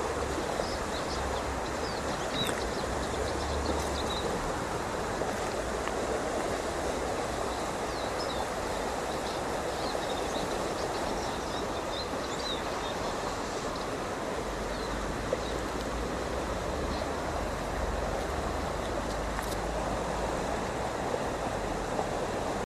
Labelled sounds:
Eurasian Siskin (Spinus spinus)